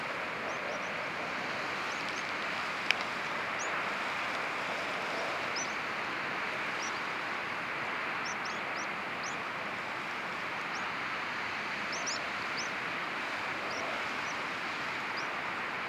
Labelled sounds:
European Rock Pipit (Anthus petrosus)
- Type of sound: flight call
- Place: Île-de-Sein, Finistère, Bretagne, France
- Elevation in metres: 0
- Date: 2019-10-09 09:00